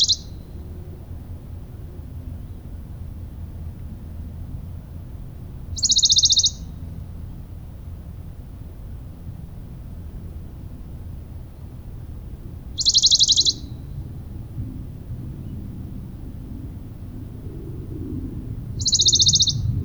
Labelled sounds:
Western Bonelli's Warbler (Phylloscopus bonelli)
- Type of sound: song